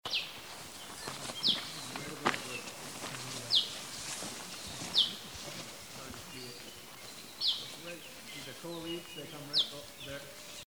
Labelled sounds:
Akiapolaau (Hemignathus wilsoni)
- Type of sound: begging call
- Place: Hakalau NWR, E slope Mauna Kea, Hawai'i (Big Island), HA, United States
- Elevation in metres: 1900
- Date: 2007-03-25 15:40
- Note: Natural call of apparent fledged juvenile following mixed flock; about 15m up in Koa tree